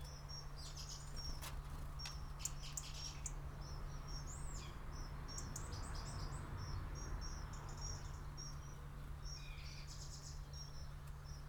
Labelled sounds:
Dunnock (Prunella modularis)